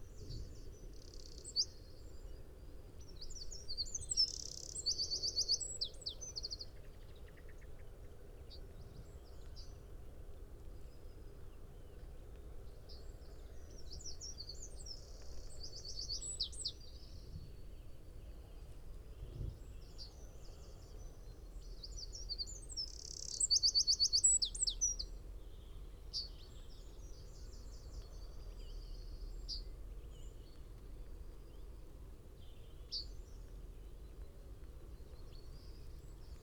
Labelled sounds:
Eurasian Wren (Troglodytes troglodytes)
- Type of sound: song